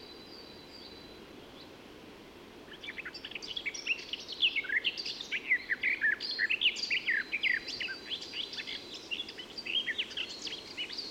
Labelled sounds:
Garden Warbler (Sylvia borin)
- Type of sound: song